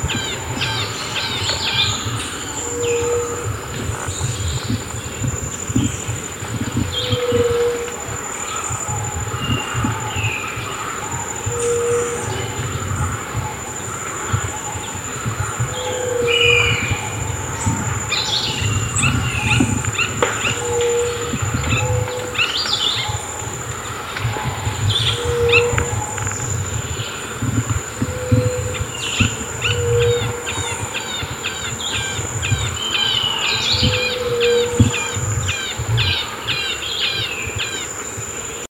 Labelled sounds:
Ochre-bellied Flycatcher (Mionectes oleagineus)